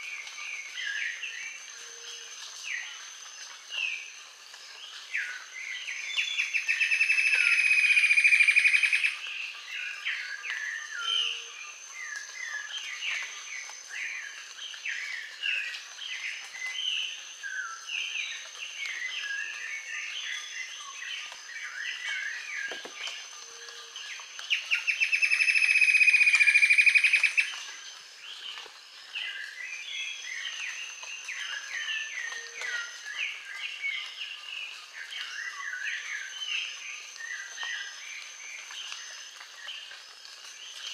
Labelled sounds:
Straight-billed Woodcreeper (Dendroplex picus)